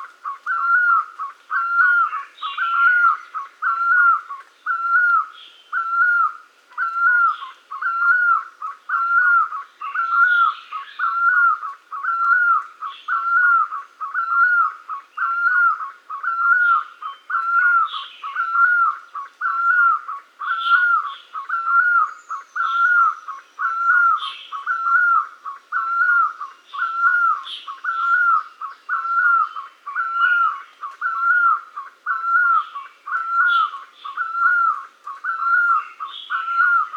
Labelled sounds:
Great Barbet (Psilopogon virens)
- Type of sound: duet